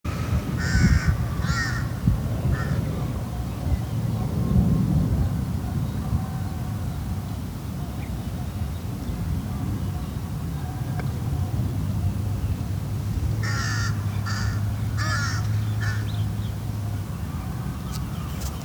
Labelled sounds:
Eastern Jungle Crow (Corvus levaillantii)
- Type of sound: call
- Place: Tambon Sai Ma, Amphoe Mueang Nonthaburi, Chang Wat Nonthaburi, Thailand
- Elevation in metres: 10
- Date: 2018-01-12 11:00
- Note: Calling its partner